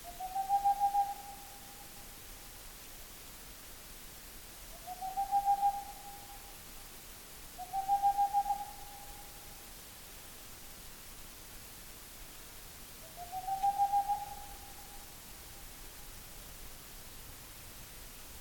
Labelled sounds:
Boreal Owl (Aegolius funereus)
- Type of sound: song